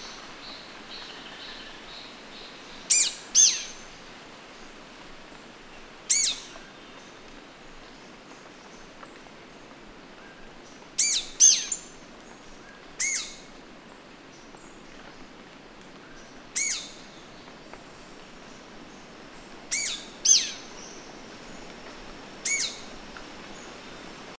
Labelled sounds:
Black-throated Grosbeak (Saltator fuliginosus)
- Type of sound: chamado